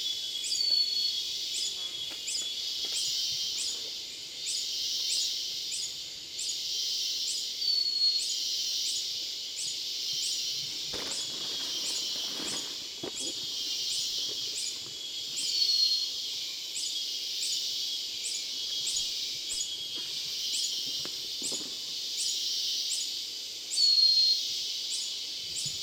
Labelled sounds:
Southern Nightingale-Wren (Microcerculus marginatus)
- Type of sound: song